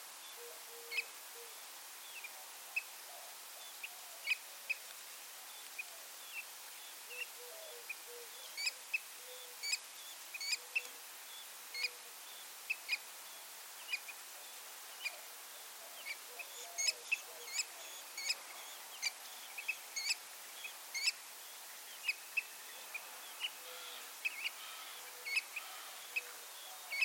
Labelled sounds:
Ash-throated Flycatcher (Myiarchus cinerascens)
- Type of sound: begging call, call
- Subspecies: cinerascens
- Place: Quail Hollow, San Bernardino County, California, United States
- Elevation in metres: 110
- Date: 2013-05-16 10:00
- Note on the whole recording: Calls from two older juveniles (mainly) and one adult as adult forages and feeds both. Young are mobile, moving and exploring during this time. Habitat: Athel tamarisk and large mesquites in a fairly open area. Traffic noise from nearby small highway